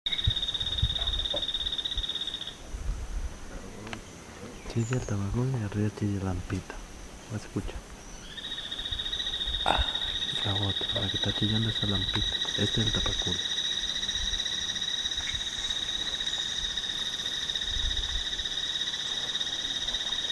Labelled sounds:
Santa Marta Tapaculo (Scytalopus sanctaemartae)
- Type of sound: song
- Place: between Minca and RNA El Dorado, Sierra de Santa Marta, Magdalena, Colombia
- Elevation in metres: 800
- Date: 2013-06-13 07:30